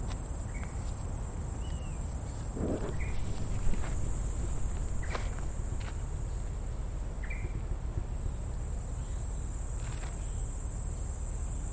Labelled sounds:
Orange-crowned Oriole (Icterus auricapillus)
- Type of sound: song
- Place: Between el Cabo San Juan and Arrecifes, Tayrona National Park, Santa Marta, Magdalena, Colombia
- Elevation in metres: 100
- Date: 2017-01-06 16:00
- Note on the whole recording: One individual was heard and seen at forest edge. the call is the very low pitch and sound singing at different intervals. Recording distance was aprox 15 meters